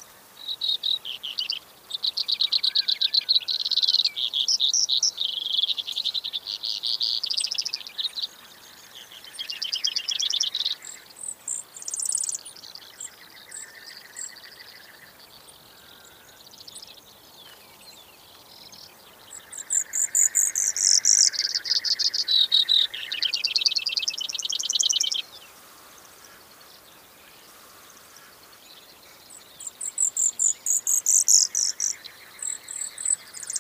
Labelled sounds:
Brewer's Sparrow (Spizella breweri)